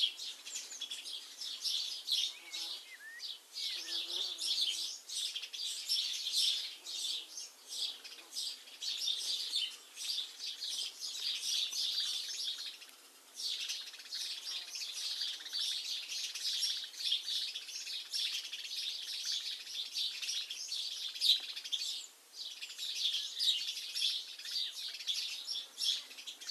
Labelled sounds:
House Sparrow (Passer domesticus)